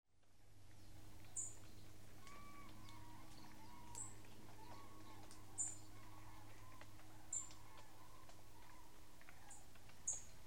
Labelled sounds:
Song Thrush (Turdus philomelos)
- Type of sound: flight call, nocturnal flight call
- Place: Akcja Siemianowka Bird Ringing Station (near Siemianowka), Podlaskie Voivodeship, Poland
- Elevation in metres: 150
- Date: 2021-09-14 04:30